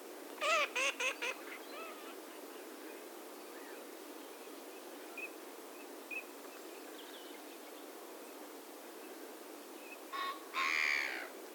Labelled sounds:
Eurasian Teal (Anas crecca)
- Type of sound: call